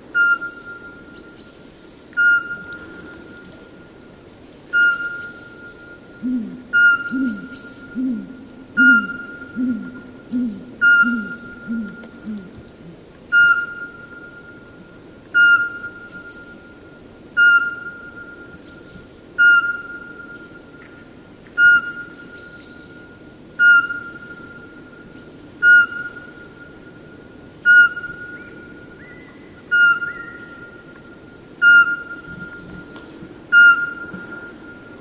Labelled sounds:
Eurasian Pygmy Owl (Glaucidium passerinum)
- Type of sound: song